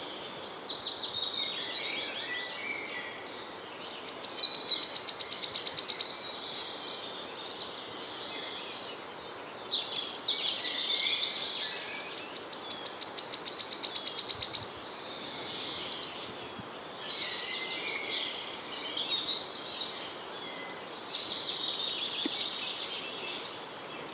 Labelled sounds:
Wood Warbler (Phylloscopus sibilatrix)
- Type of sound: song